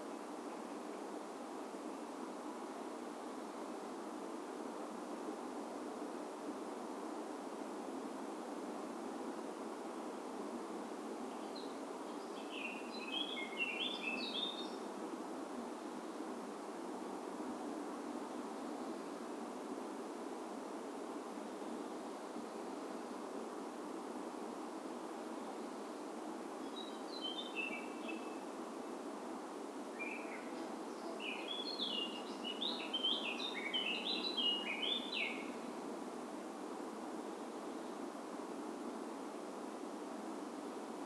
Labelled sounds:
Eurasian Blackcap (Sylvia atricapilla)
- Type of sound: song